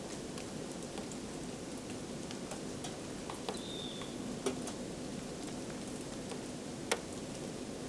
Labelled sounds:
Dunlin (Calidris alpina)
- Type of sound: flight call
- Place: Moeskroen, Henegouwen, Waals Gewest, Belgium
- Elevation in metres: 30
- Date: 2020-04-05 00:54